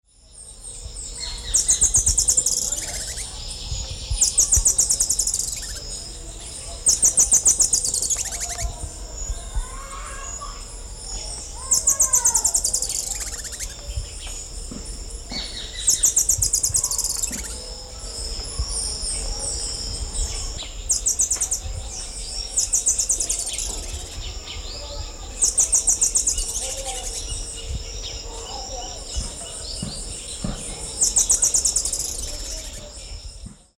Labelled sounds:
Bronzy Hermit (Glaucis aeneus)
- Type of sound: song
- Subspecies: columbiana
- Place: Esmeraldas: San Miguel, Río Cayapas, Ecuador
- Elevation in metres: 70